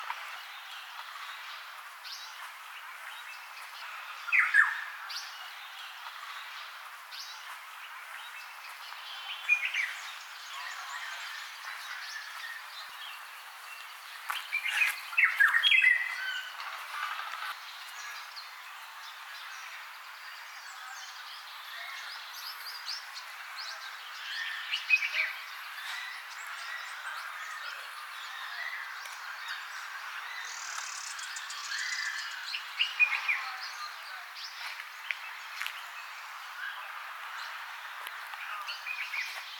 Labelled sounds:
Ethiopian Oriole (Oriolus monacha)
- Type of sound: song
- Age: adult
- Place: አዋሳ, ሲዳማ, ደቡብ ብሔሮች ብሔረሰቦችና ሕዝቦች ክልል, Ethiopia
- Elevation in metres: 1700
- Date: 2019-10-28 07:00
- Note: Calls from single individual in shrubs on the grounds of the United African Hotel in Awassa. Several calls before two individuals flew away